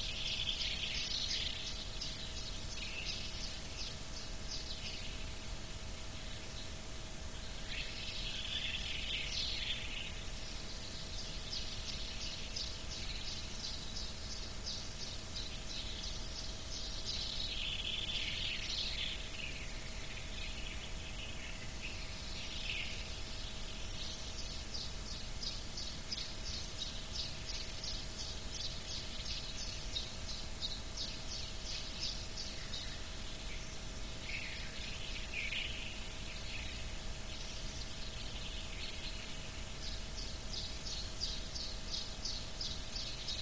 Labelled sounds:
Common Chiffchaff (Phylloscopus collybita)
- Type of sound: song